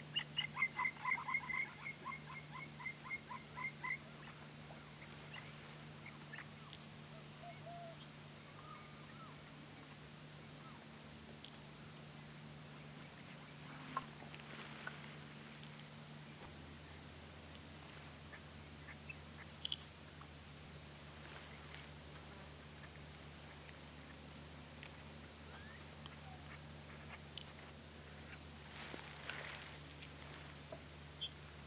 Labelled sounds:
White-headed Marsh Tyrant (Arundinicola leucocephala)
- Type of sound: song